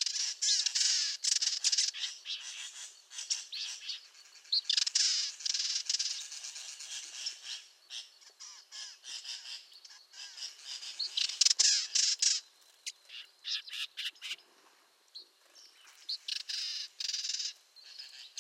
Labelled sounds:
Black-capped Gnatcatcher (Polioptila nigriceps)